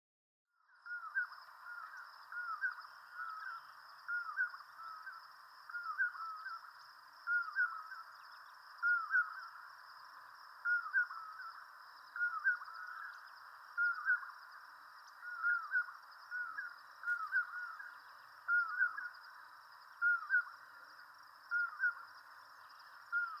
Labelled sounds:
Common Poorwill (Phalaenoptilus nuttallii)
- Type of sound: song
- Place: Florida Wash, Madera Canyon, Arizona, United States
- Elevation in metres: 1300
- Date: 2012-07-23 19:42